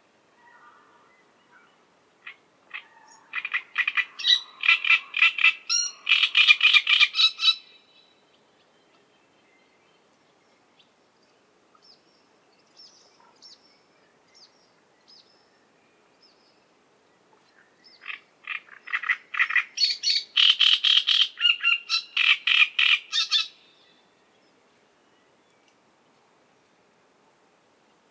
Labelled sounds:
Great Reed Warbler (Acrocephalus arundinaceus)
- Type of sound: song